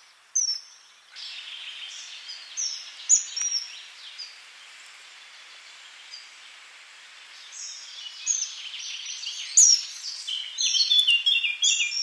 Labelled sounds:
Common Kingfisher (Alcedo atthis)